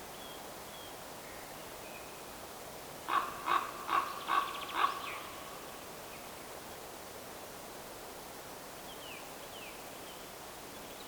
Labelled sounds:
Northern Raven (Corvus corax)